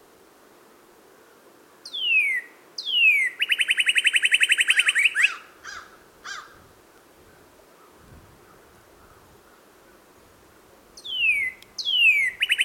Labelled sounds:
Northern Cardinal (Cardinalis cardinalis)
- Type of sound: song